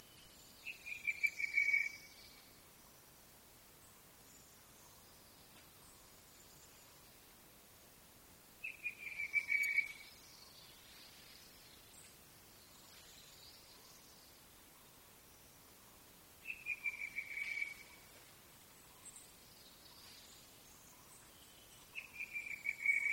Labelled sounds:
Rusty-breasted Wren-Babbler (Gypsophila rufipectus)
- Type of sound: call, song
- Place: Mount Kerinci, West Sumatra, Sumatra, Indonesia
- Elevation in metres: 2100
- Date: 2015-02-26 11:00